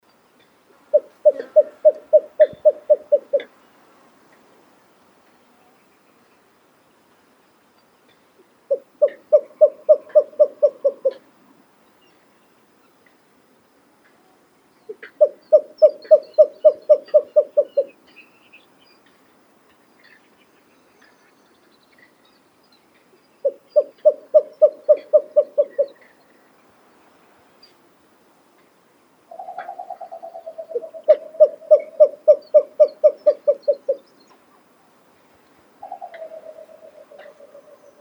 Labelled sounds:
Malagasy Coucal (Centropus toulou)
- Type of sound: song
- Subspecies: toulou
- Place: Andohahela National Park, Manangotsy area, Madagascar
- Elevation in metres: 340
- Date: 2012-11-03